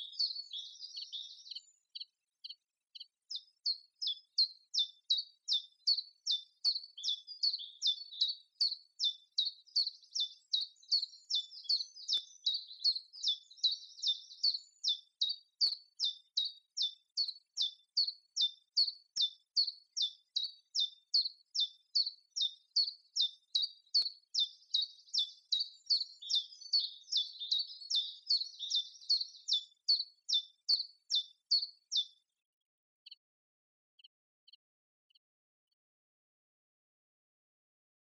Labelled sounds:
Common Chiffchaff (Phylloscopus collybita)
- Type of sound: song